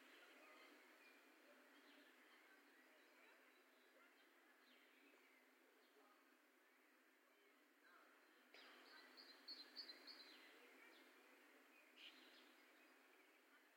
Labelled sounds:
Common Blackbird (Turdus merula)